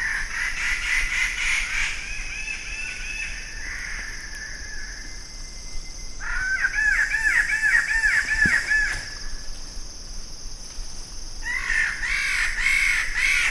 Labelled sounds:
Standardwing (Semioptera wallacii)
- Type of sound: call